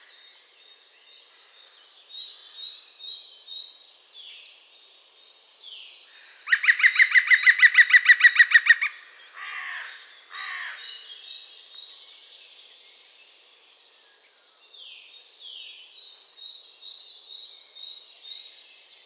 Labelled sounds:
European Green Woodpecker (Picus viridis)
- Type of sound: song